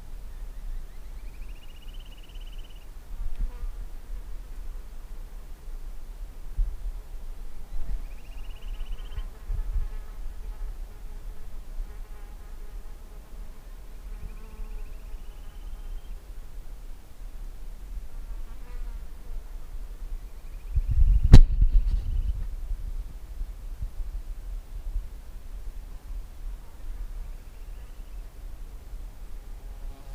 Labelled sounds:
White-chinned Thistletail (Asthenes fuliginosa)
- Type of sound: song